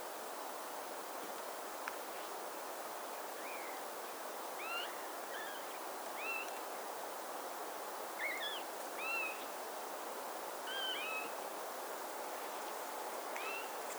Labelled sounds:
Thick-billed Miner (Geositta crassirostris)